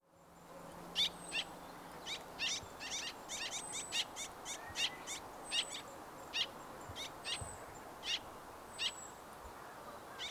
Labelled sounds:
Red-rumped Swallow (Cecropis daurica)
- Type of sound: call
- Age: juvenile
- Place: Senra (near Ortigueira), A Coruña, Galicia, Spain
- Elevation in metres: 10
- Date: 2023-09-10 11:50
- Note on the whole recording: Three perched fledging receiving food from their parents (one adult call at 32s)